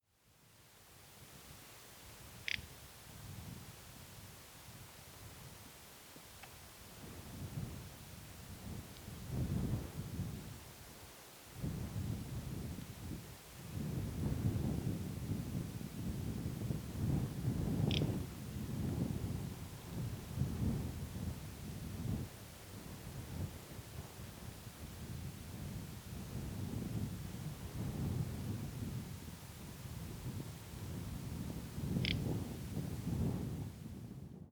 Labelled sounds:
Little Bustard (Tetrax tetrax)
- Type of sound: song
- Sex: male
- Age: adult
- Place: Hoya de Huesca/Plana de Uesca (near Tardienta), Huesca, Aragón, Spain
- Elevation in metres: 460
- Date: 2021-04-09 19:30
- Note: High-pass 1000hz Noise-reduction -5db Normalized -12db